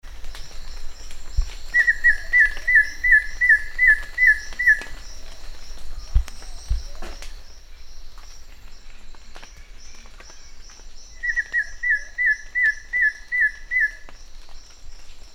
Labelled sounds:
Goeldi's Antbird (Percnostola goeldii)
- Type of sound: song
- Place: Explorer's Inn Tambopata, Madre de Dios, Peru
- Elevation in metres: 220
- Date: 2011-01-01 09:30